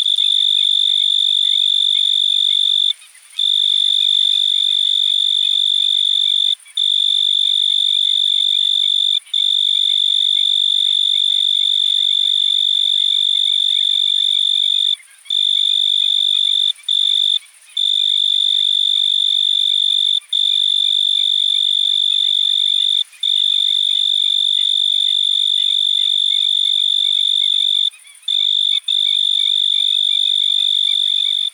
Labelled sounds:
Vineyard Mole-cricket (Gryllotalpa vineae)
- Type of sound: calling song